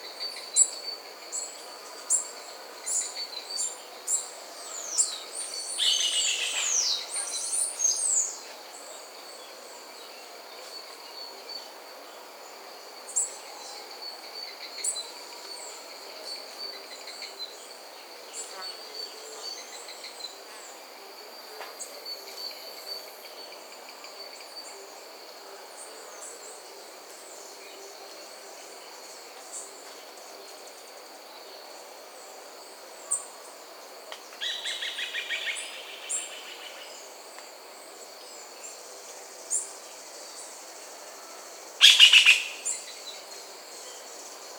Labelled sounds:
Hispaniolan Woodpecker (Melanerpes striatus)
- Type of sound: call
- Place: Los Limones, Dominican Republic
- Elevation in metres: 280
- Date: 2014-09-28 08:30